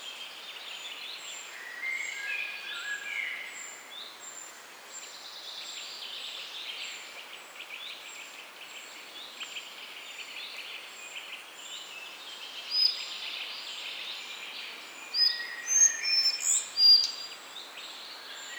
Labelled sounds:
Collared Flycatcher (Ficedula albicollis)
- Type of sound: song